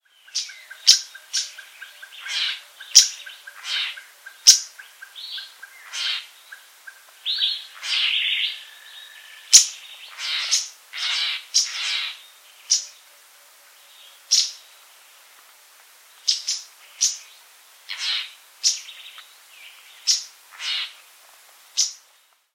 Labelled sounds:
Black-backed Puffback (Dryoscopus cubla)
- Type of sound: call
- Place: Near Port Alfred, Eastern Cape, South Africa
- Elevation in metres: 90
- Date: 2019-08-10 09:35